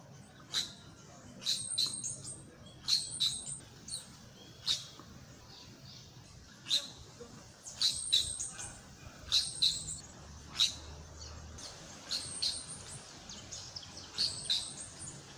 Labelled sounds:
Giant Cowbird (Molothrus oryzivorus)
- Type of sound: song
- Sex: male
- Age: adult
- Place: El Valle de Antón, Coclé Province, Panama
- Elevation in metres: 600
- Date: 2021-02-16 14:04
- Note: Recording here is the result of many cuts to delete human noises between songs. The adult male cowbird was perched in a tree above a tennis court, and people were playing tennis and workers were sweeping the courts